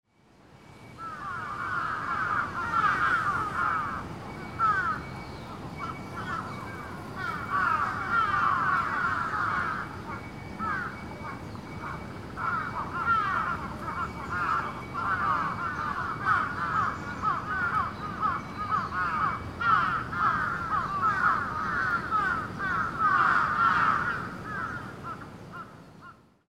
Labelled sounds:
Large-billed Crow (Corvus macrorhynchos)
- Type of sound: call, song
- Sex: female, male
- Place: Ueno-koen (near Taito City), Tōkyō-to, Japan
- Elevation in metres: 10
- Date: 2019-10-05 09:30